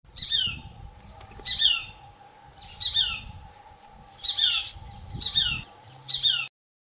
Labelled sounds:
Shikra (Accipiter badius)
- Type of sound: call
- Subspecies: poliopsis
- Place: Soor Sarovar Bird Sanctuary, India
- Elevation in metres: 170
- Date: 2015-02-17 14:28
- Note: Single adult bird was observed with kill (Calotes sp.) on high perch in Soor Sarovar Bird sanctuary area